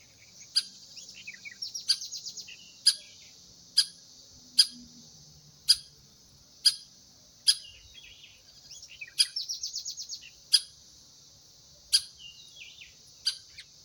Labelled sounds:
Streaked Flycatcher (Myiodynastes maculatus)
- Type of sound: song
- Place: El Valle de Antón, Coclé Province, Panama
- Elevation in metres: 600
- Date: 2022-07-19 10:01